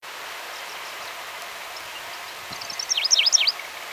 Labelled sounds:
Middendorff's Grasshopper Warbler (Helopsaltes ochotensis)
- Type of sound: song
- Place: Notsuke Peninsula, Notsuke-gun, Hokkaido Prefecture, Japan
- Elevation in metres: 0
- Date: 2019-06-20 10:30